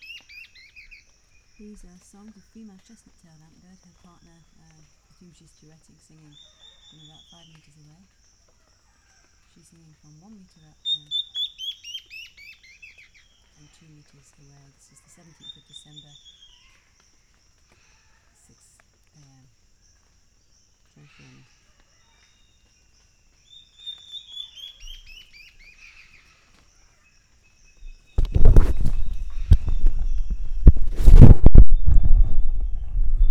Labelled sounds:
Southern Chestnut-tailed Antbird (Sciaphylax hemimelaena)
- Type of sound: song